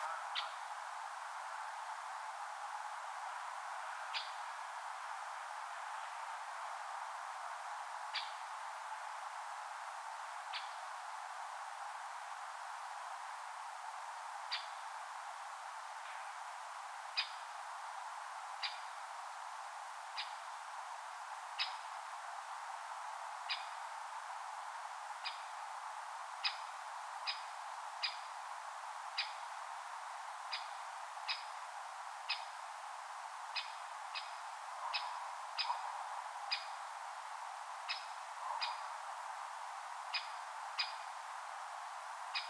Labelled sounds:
Great Spotted Woodpecker (Dendrocopos major)
- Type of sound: call
- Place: Siebentischwald, Augsburg, Bavarian Swabia, Bavaria(katta 1), Germany
- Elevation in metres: 500
- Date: 2016-02-13 13:30